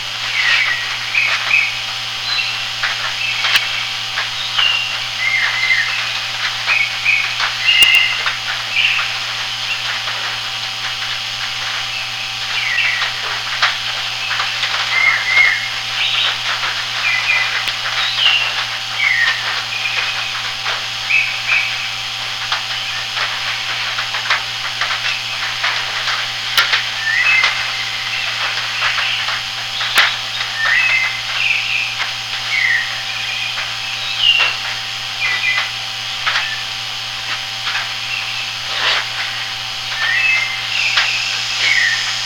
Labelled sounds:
White-throated Thrush (Turdus assimilis)
- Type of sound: song
- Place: Tamaulipas, Rancho del Cielo, Mexico
- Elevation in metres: 1280
- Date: 1983-06-06
- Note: Sound of rain on metal roof of cabin in foreground